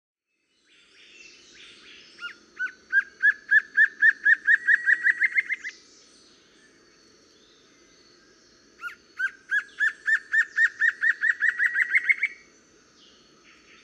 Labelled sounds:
Black-crested Antshrike (Sakesphorus canadensis)
- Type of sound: song
- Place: Peperpot, Commewijne, Suriname
- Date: 2007-03-14